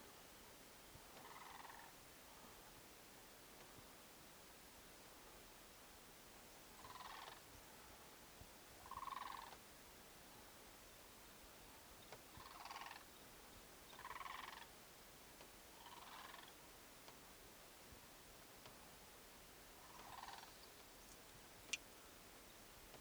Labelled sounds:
Blue Crane (Grus paradisea)
- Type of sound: call